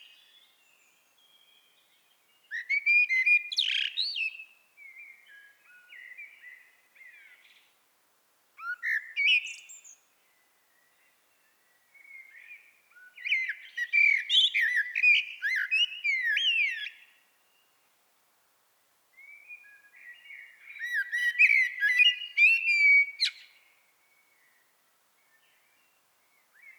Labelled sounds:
Common Blackbird (Turdus merula)
- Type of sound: song